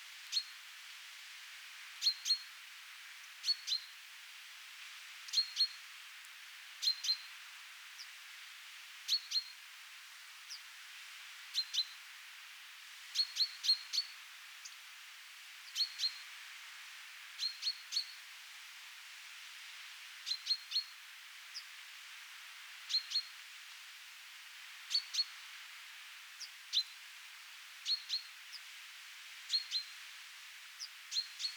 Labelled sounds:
Common Chaffinch (Fringilla coelebs)
- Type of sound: call
- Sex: male
- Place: Gedser Odde, Gedser Point, most southern point of Scandinavia, Denmark
- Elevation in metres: 8
- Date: 2019-03-02 08:04
- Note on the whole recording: High pass filter applied using Audacity